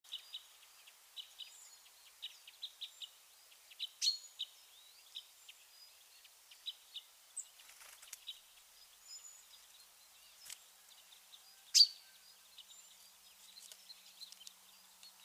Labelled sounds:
Common Chaffinch (Fringilla coelebs)
- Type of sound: call
- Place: refugio de la serpiente, estepa, Sevilla, Andalucía, Spain
- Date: 2015-12-21